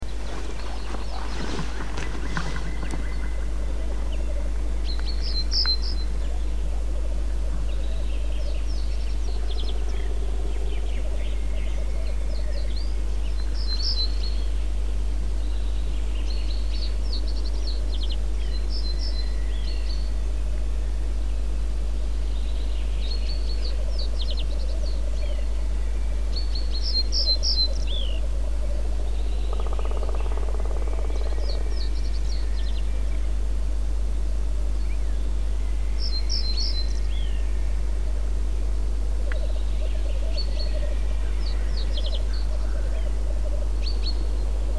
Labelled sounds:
Common Reed Bunting (Emberiza schoeniclus)
- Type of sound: song
- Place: Gisslaren, Uppland, Sweden
- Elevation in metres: 0
- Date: 2000-04-08 09:00